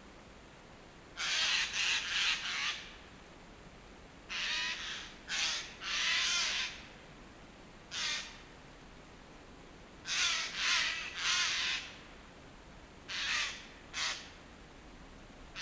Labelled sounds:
Eurasian Jay (Garrulus glandarius)
- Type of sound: alarm call